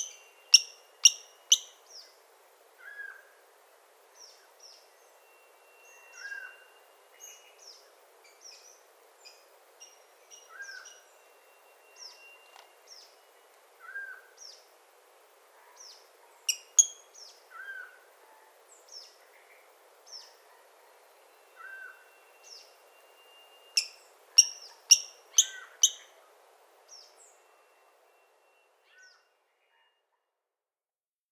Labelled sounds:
Brown-breasted Bamboo Tyrant (Hemitriccus obsoletus)